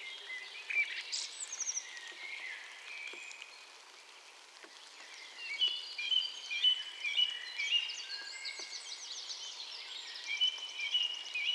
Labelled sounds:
Song Thrush (Turdus philomelos)
- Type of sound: song